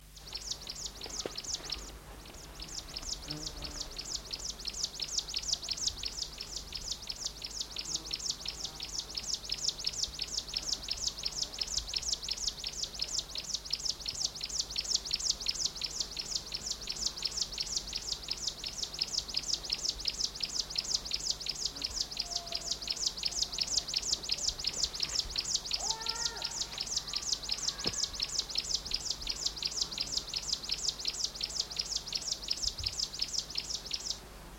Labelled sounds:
Chinese Leaf Warbler (Phylloscopus yunnanensis)
- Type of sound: song
- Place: Dong Xia, about 1 hour from Xining, China
- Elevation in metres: 1
- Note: Previously published on AVoCet as AV4870. Certainty: less than 100%. ID determined by: not specifically indicated; post-hoc ID. GPS: GeoHack. Habitat: area has spruce, warbler was in rather open buckthorn on quite steep slopes. Recorded 22-24 Jun 2005